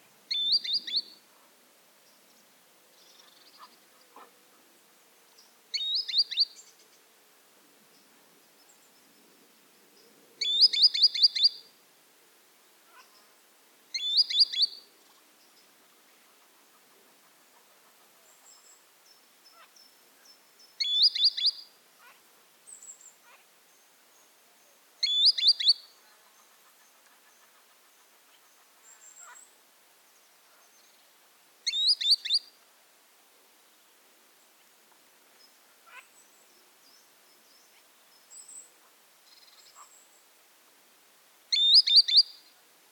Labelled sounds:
Green Sandpiper (Tringa ochropus)
- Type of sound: call
- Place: De Zoom - Kalmthoutse Heide (near Essen), Antwerpen, Vlaanderen, Belgium
- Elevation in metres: 20
- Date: 2019-06-22 00:00